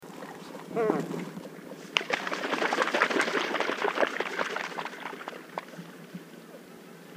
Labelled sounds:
Chilean Flamingo (Phoenicopterus chilensis)
- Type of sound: call
- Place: Lago Umayo, Puno, Peru
- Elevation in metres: 3900
- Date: 2009-11-05 11:30
- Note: one call in flight from a flushing bird